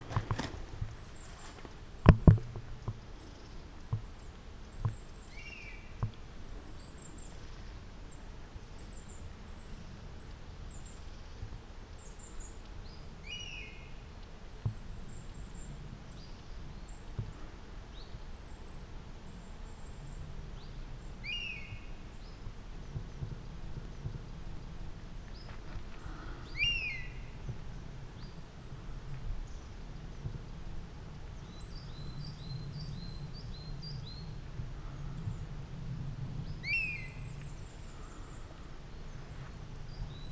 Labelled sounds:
European Honey Buzzard (Pernis apivorus)
- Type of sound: call
- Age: juvenile
- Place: Le Mayet-de-Montagne, Allier, Auvergne, France
- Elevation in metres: 750
- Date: 2015-08-10 14:00